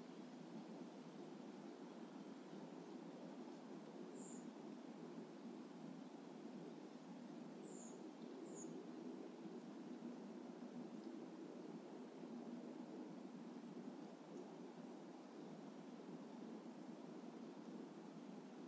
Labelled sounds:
Redwing (Turdus iliacus)
- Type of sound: call